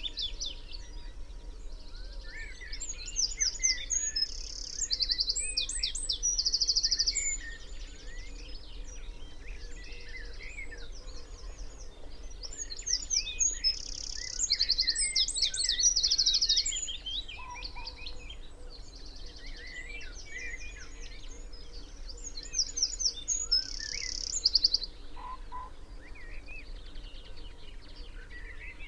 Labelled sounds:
Eurasian Wren (Troglodytes troglodytes)
- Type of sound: song